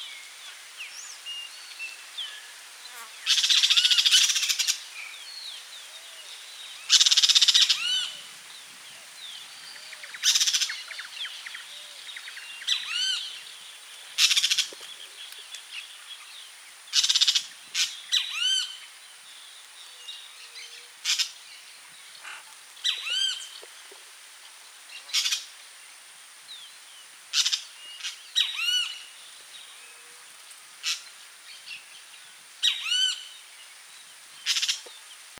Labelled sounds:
Yellow-chevroned Parakeet (Brotogeris chiriri)
- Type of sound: call